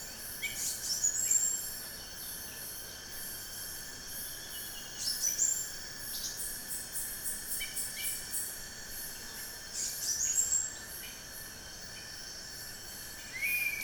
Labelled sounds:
Magnificent Sunbird (Aethopyga magnifica)
- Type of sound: call